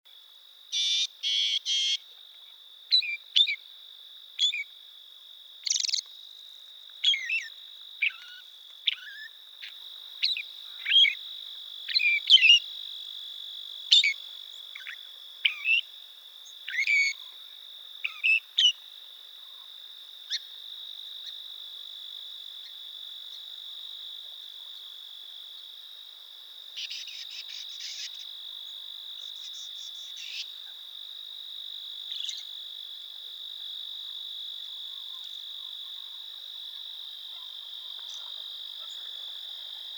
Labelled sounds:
Loggerhead Shrike (Lanius ludovicianus)
- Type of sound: call, song
- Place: Whitewater Draw WA, near McNeal, Cochise Co, Arizona, United States
- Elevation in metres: 1200
- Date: 2014-11-07 15:43
- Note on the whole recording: song from low inside a thicket; interval shortened at 1:10